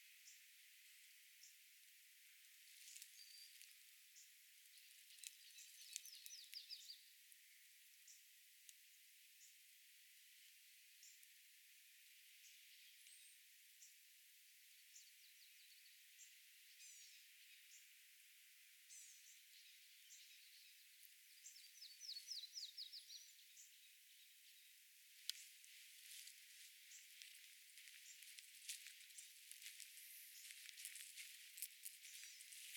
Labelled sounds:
Yellow-throated Warbler (Setophaga dominica)
- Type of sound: song